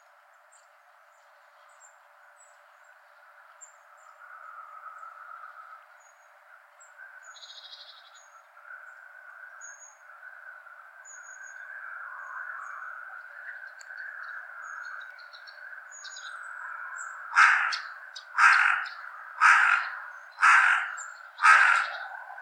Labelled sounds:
Carrion Crow (Corvus corone)
- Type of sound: call